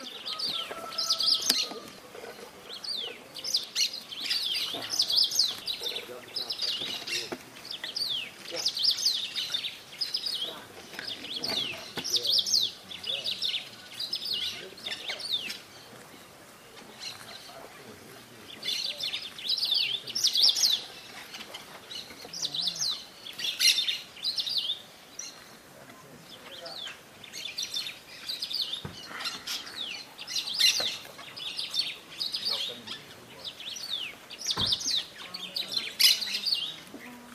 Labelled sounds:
Black-throated Saltator (Saltatricula atricollis)
- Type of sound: song
- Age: adult
- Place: Fazenda São Miguel, Itajá, Goiás, Brazil
- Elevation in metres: 550
- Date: 2024-01-18 15:31
- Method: in the hand